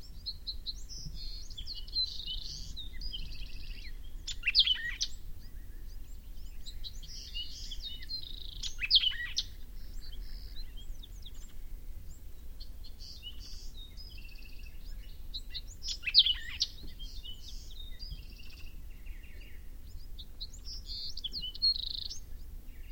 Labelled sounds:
White-eyed Vireo (Vireo griseus)
- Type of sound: song